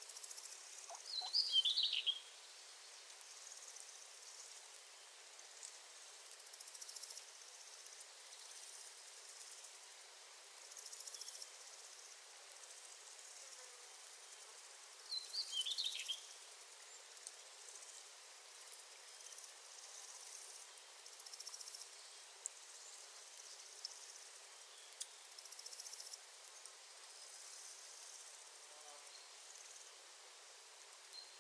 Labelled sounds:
Common Whitethroat (Curruca communis)
- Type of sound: song